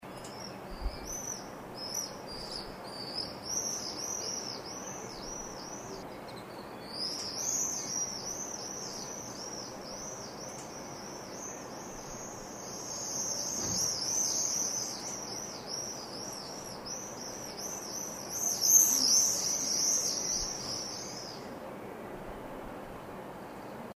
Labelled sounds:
Common Swift (Apus apus)
- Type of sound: call
- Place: Torla, Spain
- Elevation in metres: 1016
- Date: 2011-05-04 16:00